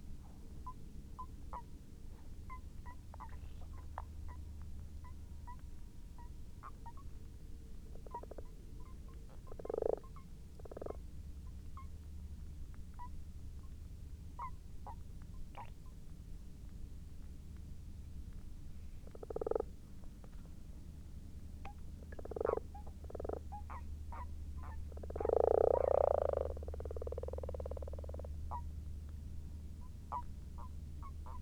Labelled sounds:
Common Toad (Bufo bufo)
- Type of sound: advertisement call